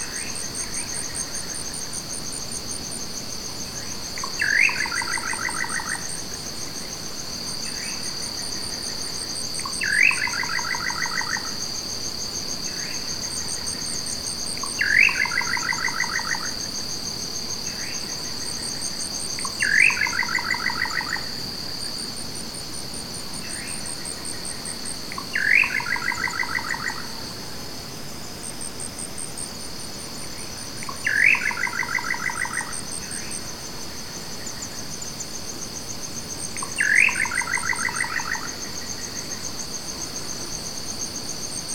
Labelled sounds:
Little Nightjar (Setopagis parvula)
- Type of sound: song